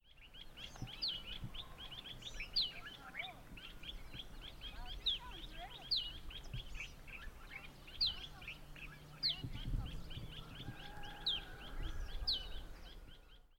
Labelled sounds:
Amethyst Sunbird (Chalcomitra amethystina)
- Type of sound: song
- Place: Karanga River Drive, Moshi Urban, Kilimanjaro Region, Tanzania
- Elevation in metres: 950
- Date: 2019-02-15 07:30
- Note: Lone male singing from exposed tree in agricultural countryside